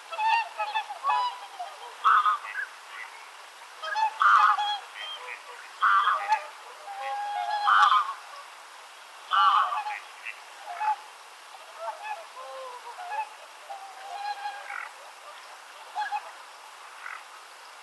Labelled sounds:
Whooper Swan (Cygnus cygnus)